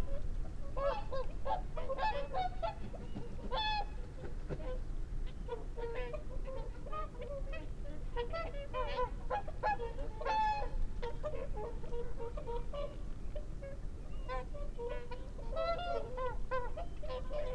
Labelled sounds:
Whooper Swan (Cygnus cygnus)